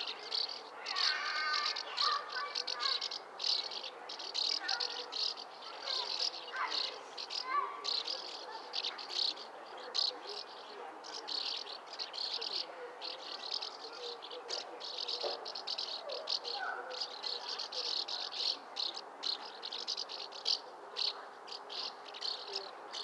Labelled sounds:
Common House Martin (Delichon urbicum)
- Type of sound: flight call